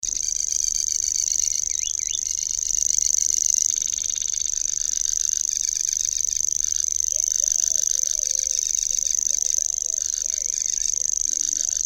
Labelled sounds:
Common Grasshopper Warbler (Locustella naevia)
- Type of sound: song
- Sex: male
- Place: Dervaig, Argyll and Bute, Scotland, United Kingdom
- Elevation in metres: 0
- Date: 2011-05-02 06:44
- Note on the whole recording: Grasshopper warbler and sedge warbler soundscape... not filtered ... parabolic